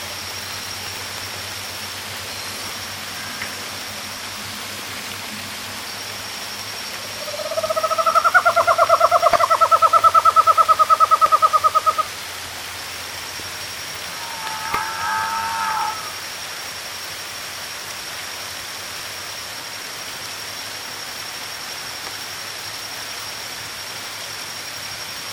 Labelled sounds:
Tropical Screech Owl (Megascops choliba)
- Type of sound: song